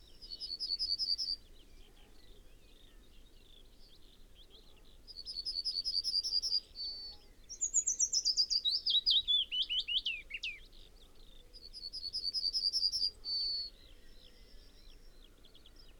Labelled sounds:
Willow Warbler (Phylloscopus trochilus)
- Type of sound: song